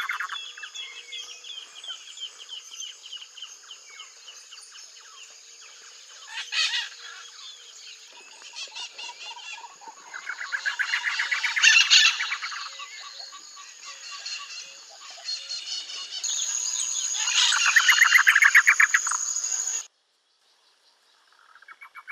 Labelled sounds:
Chotoy Spinetail (Schoeniophylax phryganophilus)